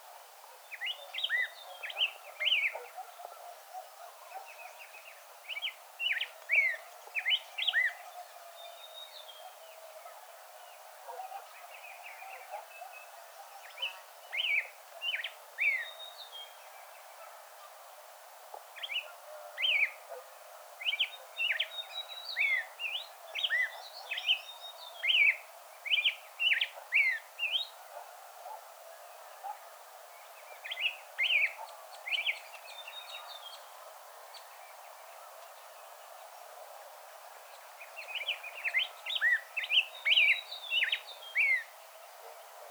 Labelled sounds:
Golden Grosbeak (Pheucticus chrysogaster)
- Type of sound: song